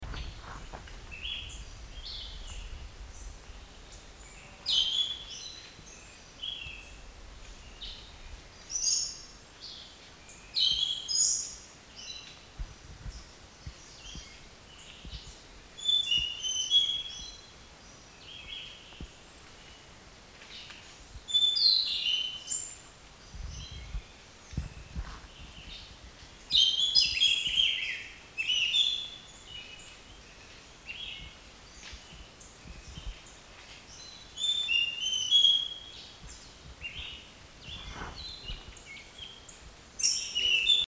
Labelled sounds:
Yellow-legged Thrush (Turdus flavipes)
- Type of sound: song
- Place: Department of Magdalena; Parque Nacional Natural Tayrona, Colombia
- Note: Previously published on AVoCet as AV9218. Certainty: 100%. ID determined by: not specifically indicated; recordist normally sees birds recorded and indicates if any question. GPS: GeoHack